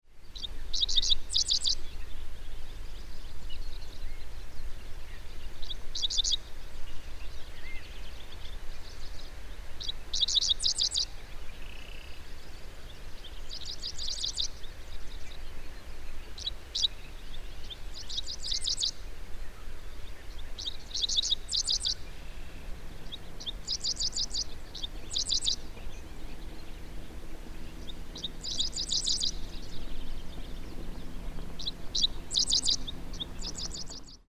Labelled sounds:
Dickcissel (Spiza americana)
- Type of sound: song
- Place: Sax-Zim Bog, St. Louis Co., Minnesota, United States
- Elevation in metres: 400
- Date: 2021-06-18 07:22